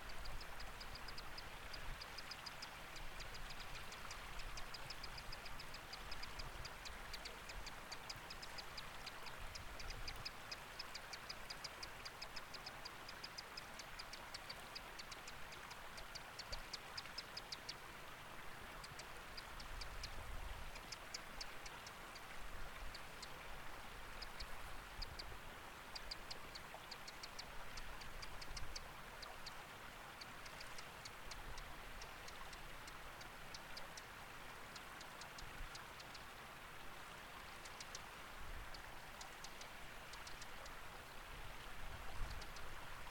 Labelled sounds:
Eurasian Wren (Troglodytes troglodytes)